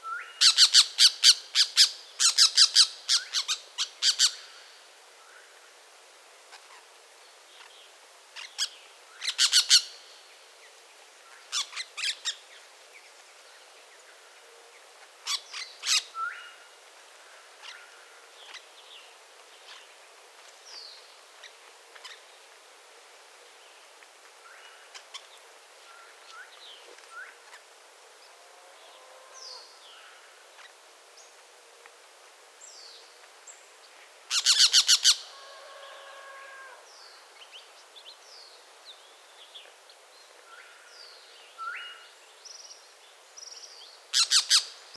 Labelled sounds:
Grey-cheeked Parakeet (Brotogeris pyrrhoptera)
- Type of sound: call